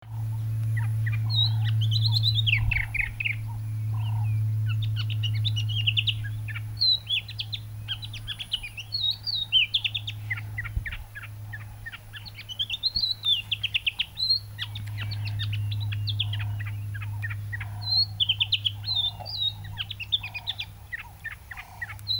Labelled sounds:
Chestnut-vented Warbler (Curruca subcoerulea)
- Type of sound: song
- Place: Roodeplaatdam NR, Pretoria, Gauteng, South Africa
- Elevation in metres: 1200
- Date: 2018-11-22 10:30